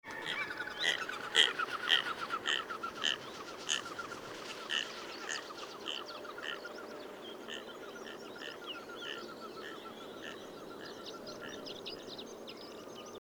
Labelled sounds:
Common Goldeneye (Bucephala clangula)
- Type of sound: flight call
- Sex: male
- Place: Knuthöjdmossen, Hällefors Närke, Sweden
- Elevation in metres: 190
- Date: 2011-05-01 06:41
- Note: Call and winnowing sound of male